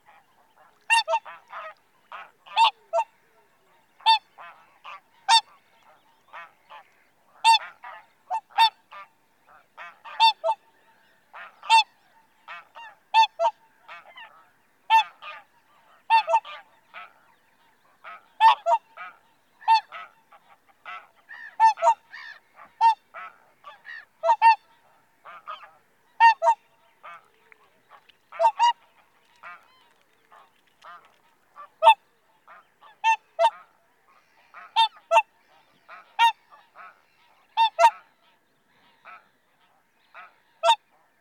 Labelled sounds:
Whooper Swan (Cygnus cygnus)
- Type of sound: call
- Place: Frövisjön, Västerås, Sweden
- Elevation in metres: 40
- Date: 2015-05-09 04:31
- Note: Two swans close to the shore started to call like this when they saw me. They came swimming towards me. When I walked away, they stopped calling